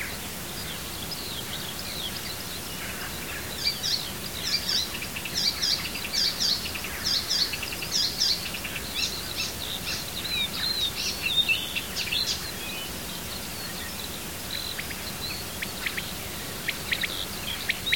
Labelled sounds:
Common Quail (Coturnix coturnix)
- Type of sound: Song